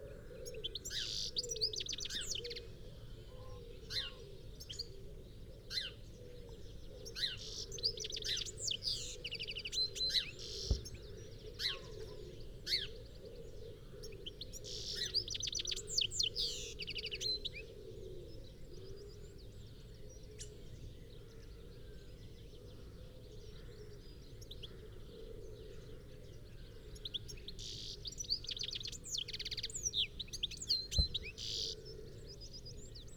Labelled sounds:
European Goldfinch (Carduelis carduelis)
- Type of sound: song
- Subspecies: carduelis
- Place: Ryedale District (near Helperthorpe), North Yorkshire, England, United Kingdom
- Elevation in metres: 80
- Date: 2022-06-14 05:05